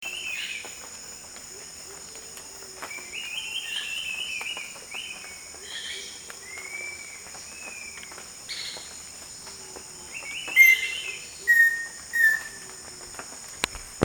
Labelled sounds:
Black-faced Antthrush (Formicarius analis)
- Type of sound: song
- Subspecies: hoffmanni
- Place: Esquinas Lodge, Costa Rica
- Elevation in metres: 110
- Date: 2017-02-23 06:00
- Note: Unknown three-syllabled song (from second 10). Tropical lowland rainforest near Esquinas rainforest lodge in SW Costa Rica (pacific slope). In the background a Bright-rumped Attila is audible